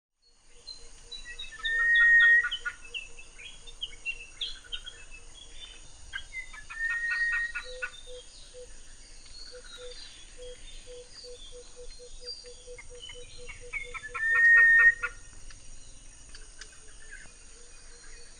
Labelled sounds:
Brown Illadopsis (Illadopsis fulvescens)
- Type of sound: song
- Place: Ebekawopa (Abrafo)--"stingless bee center" forest patch, Ghana
- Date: 2022-03-28 07:00